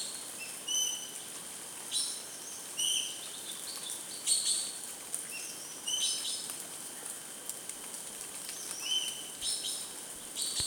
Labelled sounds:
Taiwan Blue Magpie (Urocissa caerulea)
- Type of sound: call